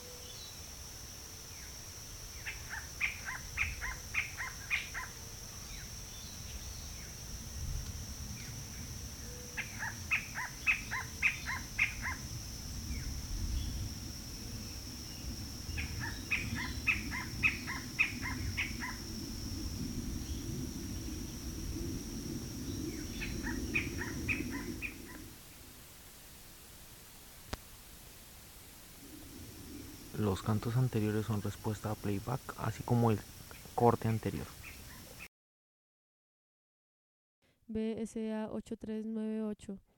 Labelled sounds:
Jet Antbird (Cercomacra nigricans)